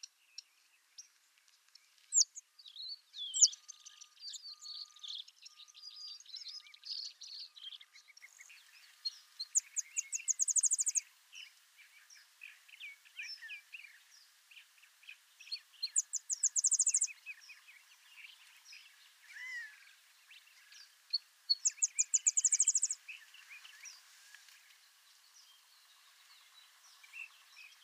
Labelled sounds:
Rufous-winged Sparrow (Peucaea carpalis)
- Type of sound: song